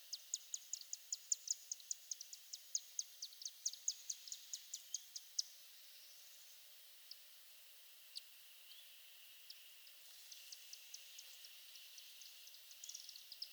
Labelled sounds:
Chimney Swift (Chaetura pelagica)
- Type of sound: flight call